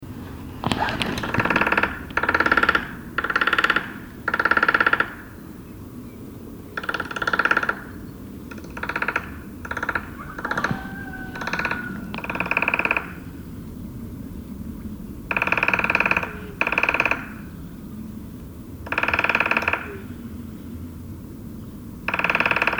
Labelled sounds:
Lesser Spotted Woodpecker (Dryobates minor)
- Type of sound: drumming
- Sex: female
- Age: adult
- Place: Stange, Hedmark, Norway
- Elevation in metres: 150
- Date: 2020-02-24 10:00